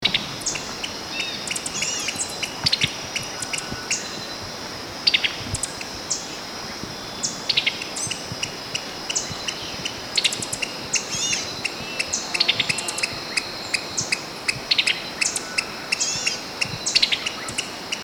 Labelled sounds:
Summer Tanager (Piranga rubra)
- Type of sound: call
- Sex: female
- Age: adult
- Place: Uiramutã, State of Roraima, Brazil
- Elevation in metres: 1600
- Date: 2019-12-11 07:00